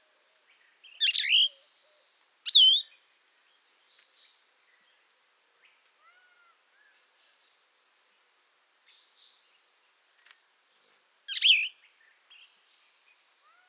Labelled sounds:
Cassin's Vireo (Vireo cassinii)
- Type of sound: song